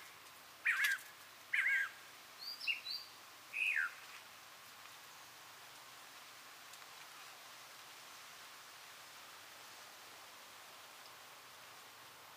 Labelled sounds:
Brown Thrasher (Toxostoma rufum)
- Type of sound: song